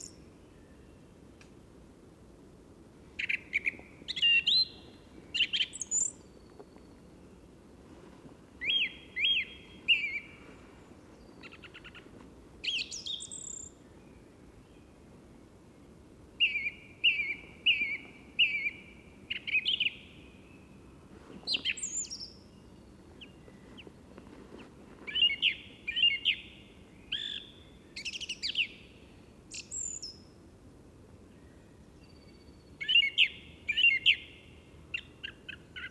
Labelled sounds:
Song Thrush (Turdus philomelos)
- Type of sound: song